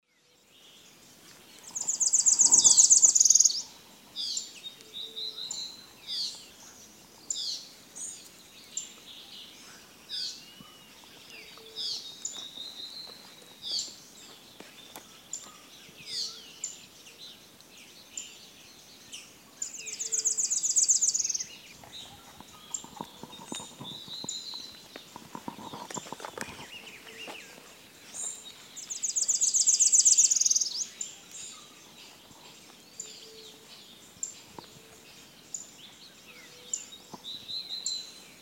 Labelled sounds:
Tropical Parula (Setophaga pitiayumi)
- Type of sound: song
- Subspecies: pacifica
- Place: Reserva Natural La Ceiba (Zapotillo - Loja) Cabeza de Toro, Ecuador
- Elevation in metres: 460
- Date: 2014-02-11 07:30